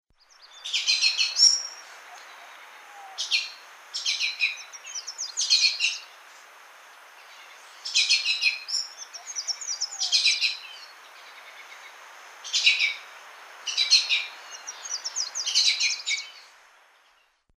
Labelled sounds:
Ochre-breasted Tanager (Chlorothraupis stolzmanni)
- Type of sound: call
- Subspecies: stolzmanni
- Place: Pichincha: Tandayapa ridge 3 km SSW Tandayapa, Ecuador
- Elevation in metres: 1750
- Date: 1998-03-06